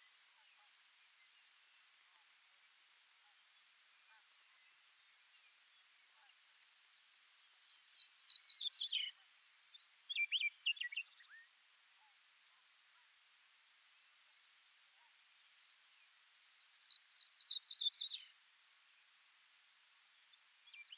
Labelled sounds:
Sprague's Pipit (Anthus spragueii)
- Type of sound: flight song